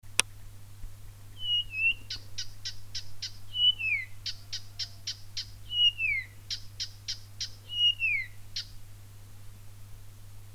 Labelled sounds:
Blyth's Reed Warbler (Acrocephalus dumetorum)
- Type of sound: song
- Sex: male
- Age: adult
- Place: Chotilsko, Příbram District, Central Bohemian Region, Czech Republic
- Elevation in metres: 400
- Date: 2022-06-09 00:30